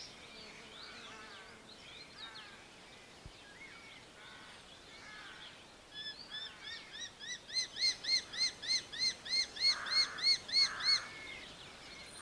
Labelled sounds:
Eurasian Hobby (Falco subbuteo)
- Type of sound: call